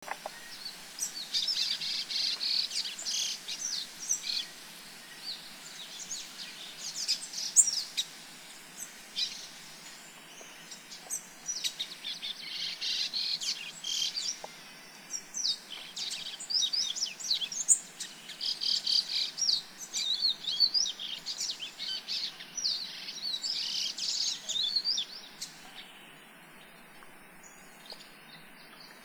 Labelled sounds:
Yellow-bellied Seedeater (Sporophila nigricollis)
- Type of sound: song
- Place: Taquara - Belmonte, Bahia, Brazil
- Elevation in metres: 220
- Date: 2018-08-08 06:00